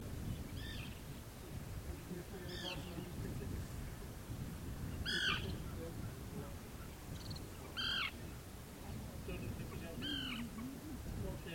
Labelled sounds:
Common Tern (Sterna hirundo)
- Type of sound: call
- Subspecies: tibetana
- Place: Baatsagaan, Bayankhongor, Mongolia
- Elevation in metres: 1300
- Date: 2017-05-26 20:00
- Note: could also be longipennis as both are said to occur in Mongolia